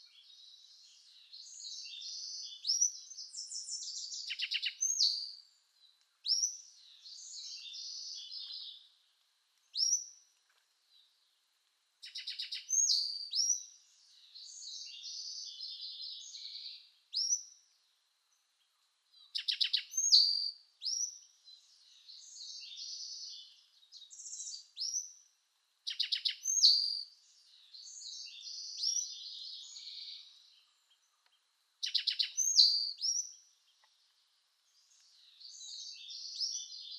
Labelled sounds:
Cordilleran Flycatcher (Empidonax occidentalis)
- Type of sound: call